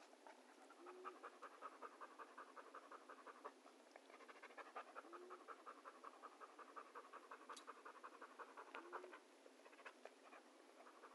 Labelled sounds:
Long-eared Owl (Asio otus)
- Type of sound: song
- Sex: male
- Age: adult
- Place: Segarra (near Sant Guim de Freixenet), Lleida, Catalunya, Spain
- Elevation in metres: 700
- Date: 2020-01-11 20:00
- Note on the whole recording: Amplified recording that has been equalized (-105dB) below 250 Hz